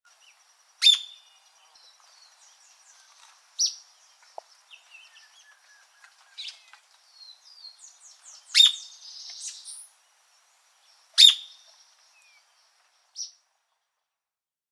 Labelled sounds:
Zeledon's Antbird (Percnostola zeledoni)
- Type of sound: call
- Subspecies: berlepschi
- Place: Amagusa Reserve Pichincha, Ecuador
- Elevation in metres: 1300
- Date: 2017-09-26 08:30